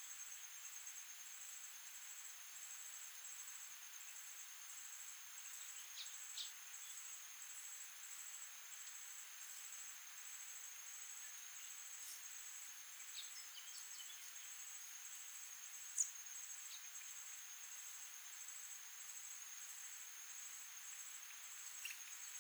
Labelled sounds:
Lavender Waxbill (Glaucestrilda caerulescens)
- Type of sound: call